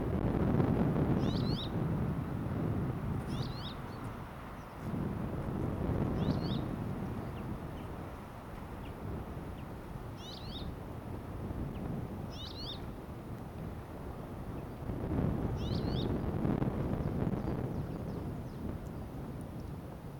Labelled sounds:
Rock Sparrow (Petronia petronia)
- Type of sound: song
- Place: Oukaimeden, Al Haouz, Marrakesh-Safi, Morocco
- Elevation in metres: 2600
- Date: 2022-03-04 09:00